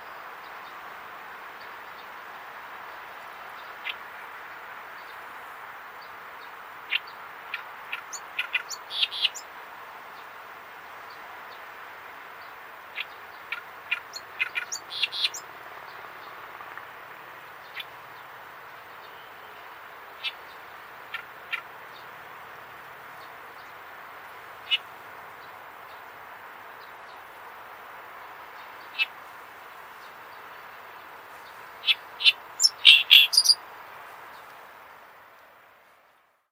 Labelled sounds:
Oriental Reed Warbler (Acrocephalus orientalis)
- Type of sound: song